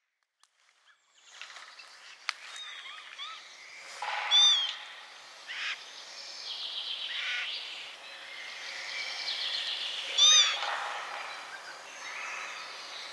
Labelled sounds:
Eurasian Jay (Garrulus glandarius)
- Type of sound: different interaction calls
- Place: Chassey, Côte-d'Or, Bourgogne-Franche-Comté, France
- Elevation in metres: 340
- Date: 2023-03-22 09:00
- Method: in the hand